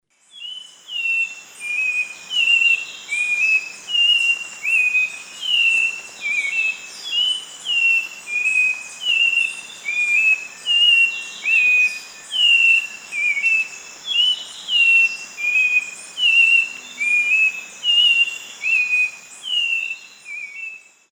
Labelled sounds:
Dagua Thrush (Turdus daguae)
- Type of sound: song
- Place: Esmeraldas: Playa de Oro, foothill zone ca. 7 km E of village, Río Santiago, Ecuador
- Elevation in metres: 150
- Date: 1998-01-14